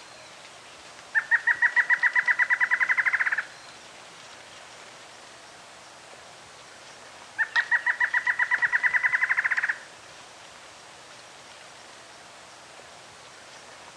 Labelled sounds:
Planalto Slaty Antshrike (Thamnophilus pelzelni)
- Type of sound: song